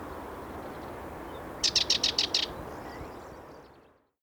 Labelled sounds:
Sardinian Warbler (Curruca melanocephala)
- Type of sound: call
- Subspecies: melanocephala
- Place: Migjorn (near Felanitx), Islas Baleares, Islas Baleares, Spain
- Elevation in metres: 10
- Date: 2018-04-09 09:00